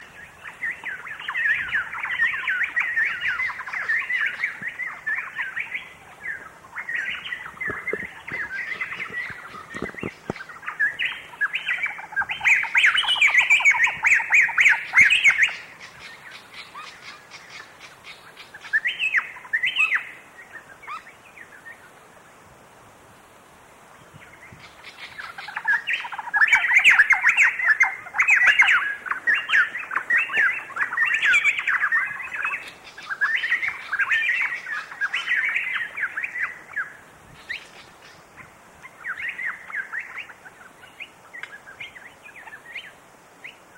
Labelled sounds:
Varied Honeyeater (Gavicalis versicolor)
- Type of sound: song
- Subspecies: versicolor
- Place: Ajkwa Eastuary, Freeport, Papua, Indonesia
- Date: 2002-04-20 07:25